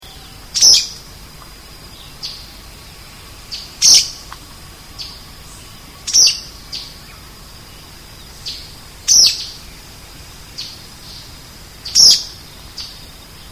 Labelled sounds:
Black-capped Foliage-gleaner (Philydor atricapillus)
- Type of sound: call
- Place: Brazil Carlos Botelho State Park, Sao Paulo state, Brazil
- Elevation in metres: 70
- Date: 2005-12-09 7:25